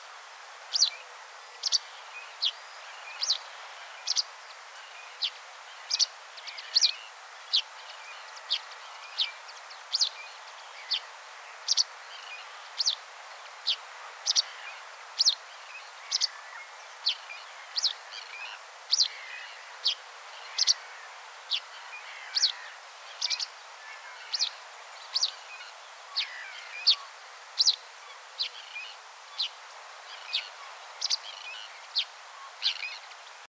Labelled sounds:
White Wagtail (Motacilla alba)
- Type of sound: call